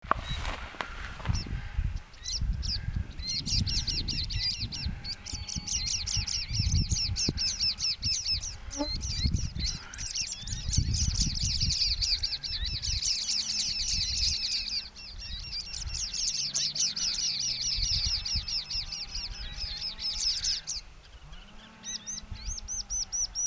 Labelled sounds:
Rufous-eared Warbler (Malcorus pectoralis)
- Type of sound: call
- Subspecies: ocularius
- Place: Veld at Florisbad, Soutpan, Free State, South Africa
- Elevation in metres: 1300
- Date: 2019-05-15 09:30